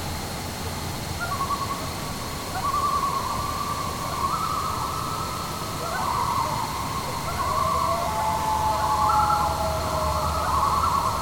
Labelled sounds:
Common Loon (Gavia immer)
- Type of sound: call